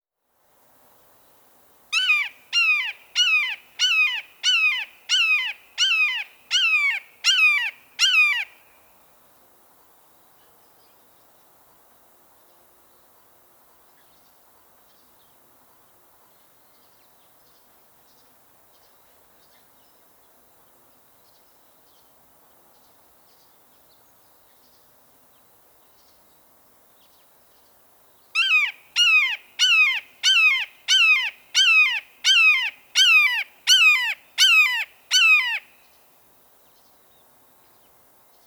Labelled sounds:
Red-shouldered Hawk (Buteo lineatus)
- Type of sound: call
- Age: adult
- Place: Monument Rd and nearby trails, Tijuana River Valley, San Diego, California, United States
- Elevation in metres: 10
- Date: 2023-08-13 06:32